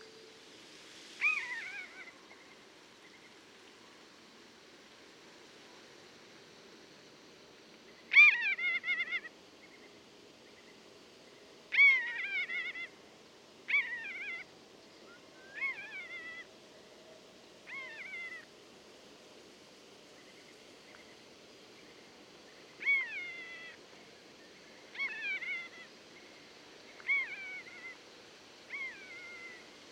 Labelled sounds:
Common Buzzard (Buteo buteo)
- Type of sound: flight call